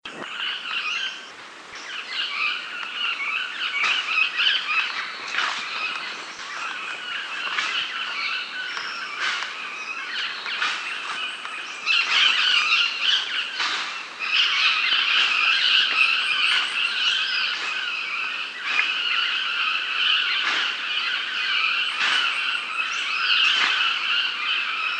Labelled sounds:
Golden-tailed Parrotlet (Touit surdus)
- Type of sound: flight call
- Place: Serra do Quengo, Usina Frei Caneca, Jaqueira, Pernambuco, Brazil
- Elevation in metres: 650
- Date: 2003-09-30 10:20